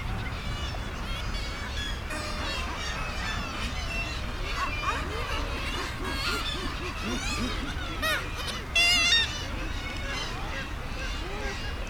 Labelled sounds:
Common Murre (Uria aalge)
- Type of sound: call